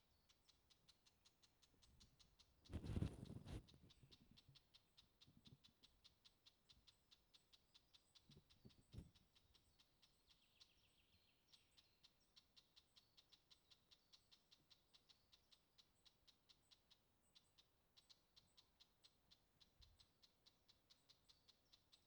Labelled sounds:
Red-backed Shrike (Lanius collurio)
- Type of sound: alarm call